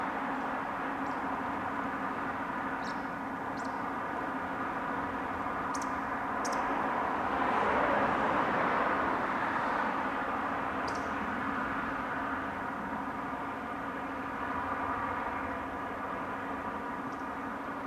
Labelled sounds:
Eurasian Woodcock (Scolopax rusticola)
- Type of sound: flight call
- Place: BARONVILLE Ma campagne (near Beauraing), Namur, Wallonie, Belgium
- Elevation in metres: 180
- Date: 2022-03-15 20:10